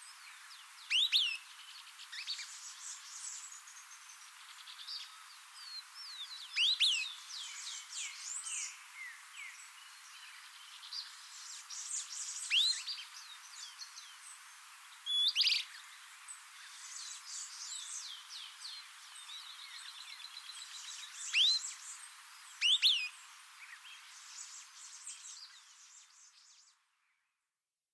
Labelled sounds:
Long-tailed Tyrant (Colonia colonus)
- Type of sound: call